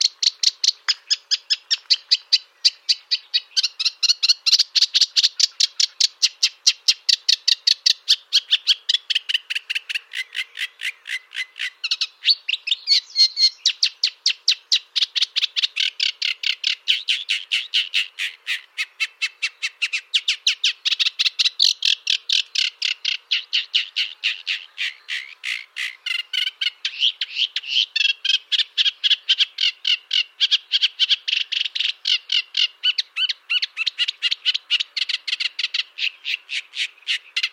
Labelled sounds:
African Reed Warbler (Acrocephalus baeticatus)
- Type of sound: song